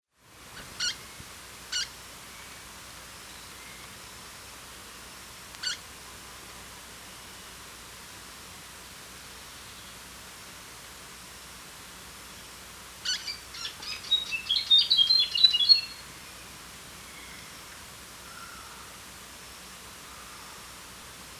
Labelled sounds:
Dimorphic Fantail (Rhipidura brachyrhyncha)
- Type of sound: call, song
- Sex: female, male
- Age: adult
- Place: Tari Gap, above 'Ambua Lodge', Southern Highlands, Papua New Guinea
- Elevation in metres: 2700
- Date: 1993-10-04 08:40